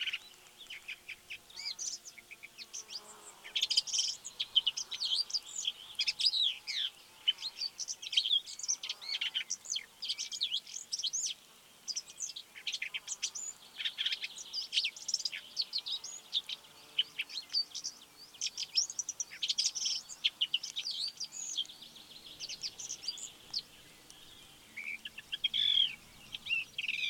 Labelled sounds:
Red-backed Shrike (Lanius collurio)